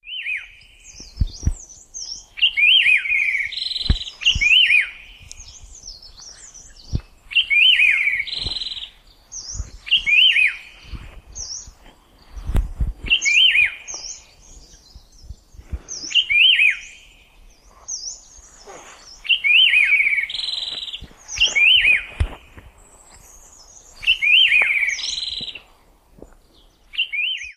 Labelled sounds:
Striped Laughingthrush (Trochalopteron virgatum)
- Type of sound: song
- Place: Mount Victoria, Myanmar
- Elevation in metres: 1700
- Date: 2012-12-11 07:30